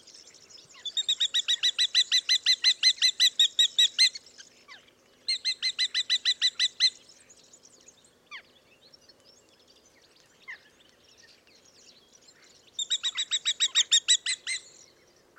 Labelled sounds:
Western Marsh Harrier (Circus aeruginosus)